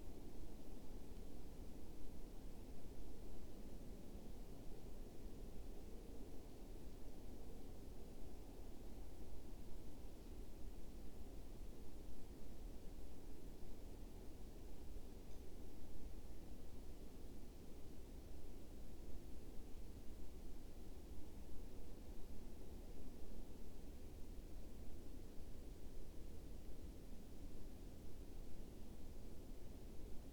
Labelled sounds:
Great Grey Owl (Strix nebulosa)
- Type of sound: song